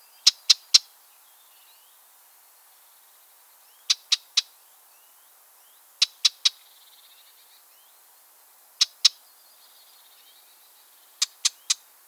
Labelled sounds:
Red-backed Shrike (Lanius collurio)